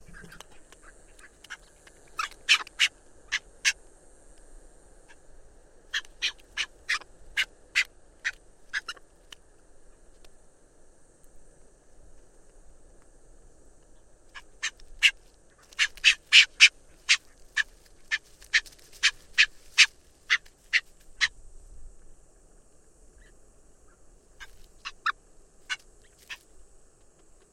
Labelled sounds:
Brown Booby (Sula leucogaster)
- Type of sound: call
- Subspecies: brewsteri
- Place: isla larga, PN Marietas, Nayarit, Mexico
- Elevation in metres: 10
- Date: 2016-09-16 17:30